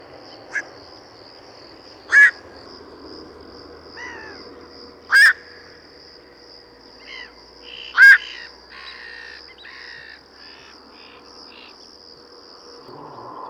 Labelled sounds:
Black-crowned Night Heron (Nycticorax nycticorax)
- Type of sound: flight call
- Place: Saint-Laurent-d'Aigouze, Gard, Occitanie, France
- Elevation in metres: 0
- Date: 2017-08-05 07:00